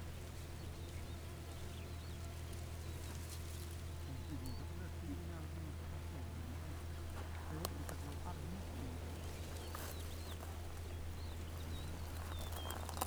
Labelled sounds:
Aegean Match Grasshopper (Ochrilidia pruinosa)
- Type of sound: calling song